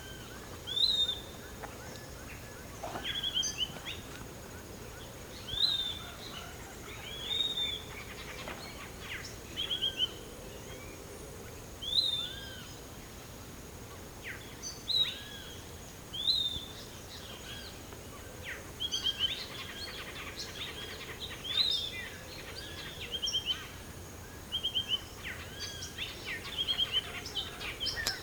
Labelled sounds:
Piratic Flycatcher (Legatus leucophaius)
- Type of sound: song